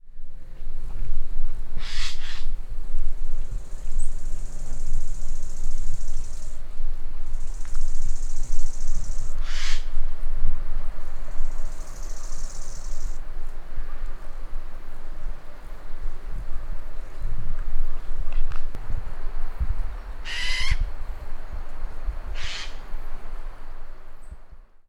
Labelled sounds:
Eurasian Jay (Garrulus glandarius)
- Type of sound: call
- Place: Coudols, France
- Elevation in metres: 500
- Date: 2012-08-10